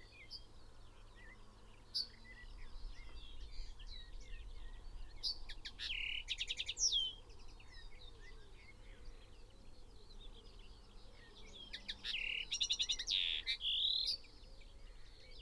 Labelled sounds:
Common Linnet (Linaria cannabina)